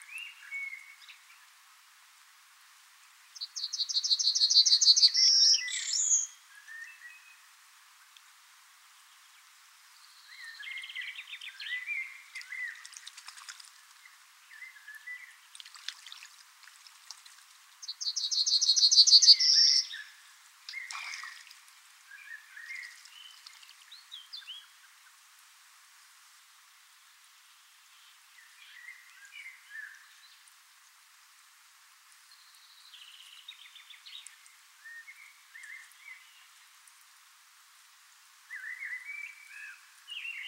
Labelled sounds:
Yellowhammer (Emberiza citrinella)
- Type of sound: song